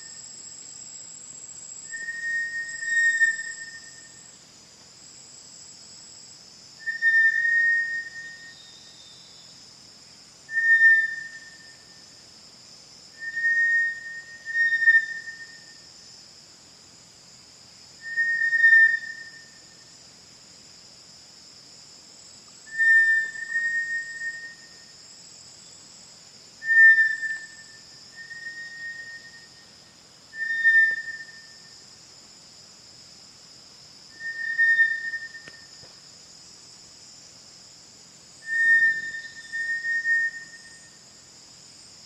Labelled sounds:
Cinereous Tinamou (Crypturellus cinereus)